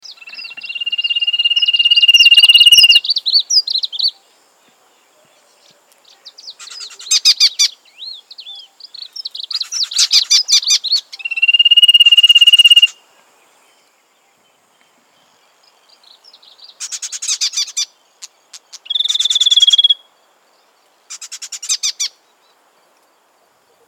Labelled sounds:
Trilling Cisticola (Cisticola woosnami)
- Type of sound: song
- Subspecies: woosnami
- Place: Arusha National Park, Small Momela Lake, Arumeru, Arusha Region, Tanzania
- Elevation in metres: 1400
- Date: 2017-11-09 08:03